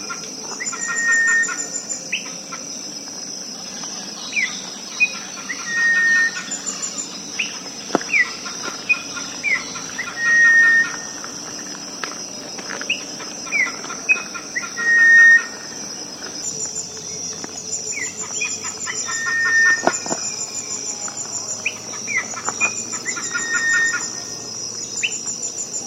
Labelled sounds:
Brown Illadopsis (Illadopsis fulvescens)